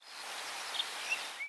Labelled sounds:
Curlew Sandpiper (Calidris ferruginea)
- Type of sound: flight call
- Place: Paope, Hiiumaa vald, Hiiu County, Estonia
- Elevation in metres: 0
- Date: 2022-06-02 12:30